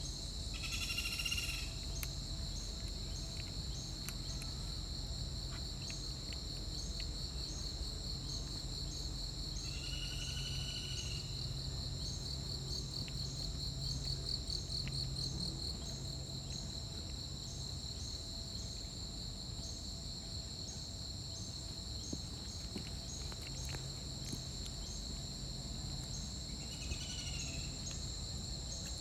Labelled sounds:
Rufous Woodpecker (Micropternus brachyurus)
- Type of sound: call
- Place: Fuzhou National Forest Park, Fuzhou, Fujian, China
- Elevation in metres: 80
- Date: 2023-06-19 09:00